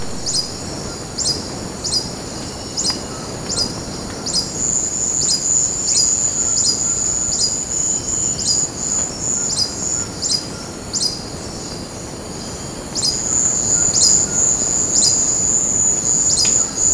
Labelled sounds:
Great-billed Hermit (Phaethornis malaris)
- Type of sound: song
- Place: ExploNapo, Peru
- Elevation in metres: 110
- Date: 2014-10-08 11:00